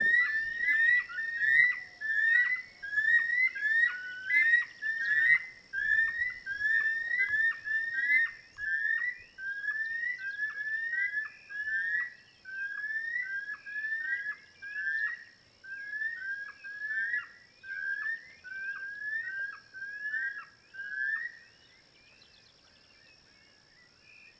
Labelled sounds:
Uniform Crake (Amaurolimnas concolor)
- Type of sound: call
- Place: Joinville, Santa Catarina, Brazil
- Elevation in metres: 40
- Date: 2018-10-13 05:00